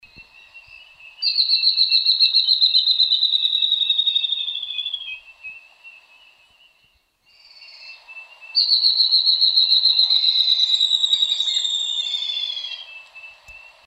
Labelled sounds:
Sierra Nevada Antpitta (Grallaria spatiator)
- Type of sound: song
- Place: San Lorenzo, Sierra Nevada de Santa Marta, Colombia
- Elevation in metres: 2400
- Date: 2015-03-26 08:00